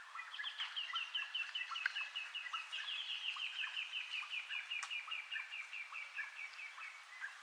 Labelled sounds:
Caribbean Hornero (Furnarius longirostris)
- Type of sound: song
- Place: Cereté, Córdoba, Colombia
- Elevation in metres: 10
- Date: 2016-05-09 09:30
- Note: Duet from a pair of birds singing from low density residential landscape with planted trees alongside cattle pastures. Original recording edited for clarity, using WavePad Sound Editor